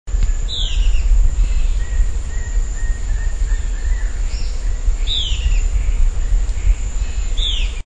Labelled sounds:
Euler's Flycatcher (Lathrotriccus euleri)
- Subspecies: flaviventris
- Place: Bakhuys mountains, Suriname
- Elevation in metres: 100
- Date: 2007-02-04 07:00